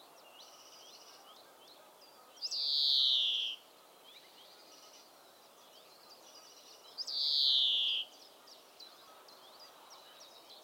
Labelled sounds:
European Greenfinch (Chloris chloris)
- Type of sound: song